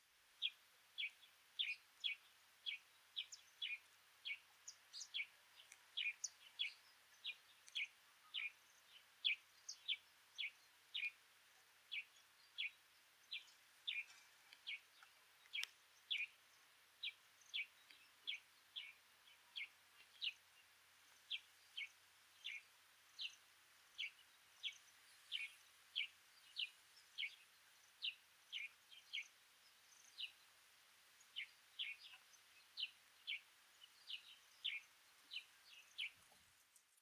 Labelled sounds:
Northern Grey-headed Sparrow (Passer griseus)
- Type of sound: call
- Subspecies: ugandae
- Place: Nsele, Kinshasa, Congo (Democratic Republic)
- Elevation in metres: 280
- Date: 2016-05-28 12:30